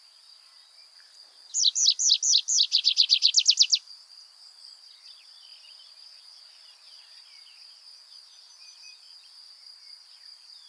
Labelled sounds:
Tree Pipit (Anthus trivialis)